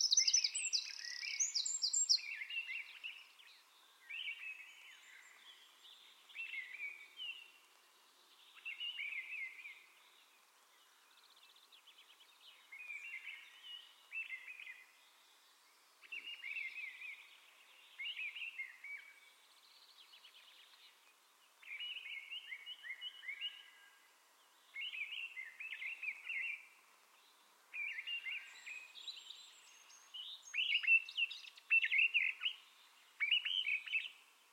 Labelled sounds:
Mistle Thrush (Turdus viscivorus)
- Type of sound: song